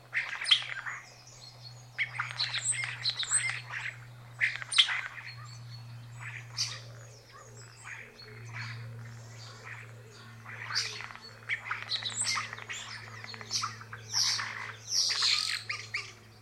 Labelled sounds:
Common Starling (Sturnus vulgaris)
- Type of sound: song